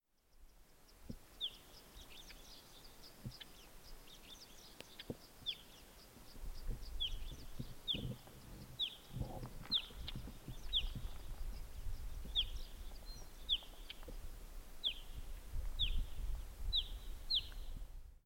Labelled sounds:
Isabelline Wheatear (Oenanthe isabellina)
- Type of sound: call
- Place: Mukhar Shivert Ice Canyon, Mongolia
- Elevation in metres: 2200
- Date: 2019-07-11 06:00
- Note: Agitated bird calling from rock. Also Blyth's Pipit song flight in distance